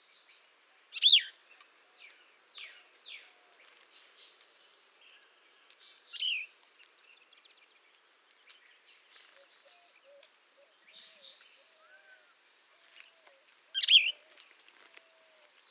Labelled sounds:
Cassin's Vireo (Vireo cassinii)
- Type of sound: song